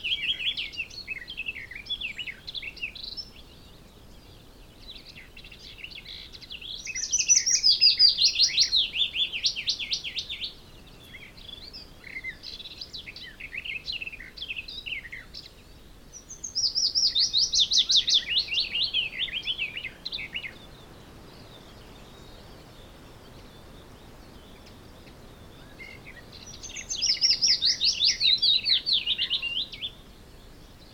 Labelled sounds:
Willow Warbler (Phylloscopus trochilus)
- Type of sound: song